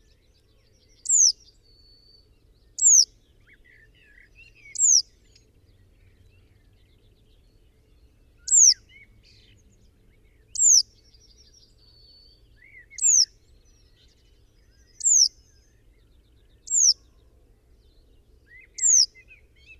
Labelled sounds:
Western Yellow Wagtail (Motacilla flava)